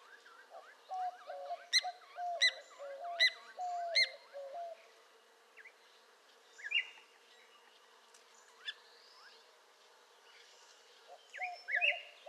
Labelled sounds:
Nutting's Flycatcher (Myiarchus nuttingi)
- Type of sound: call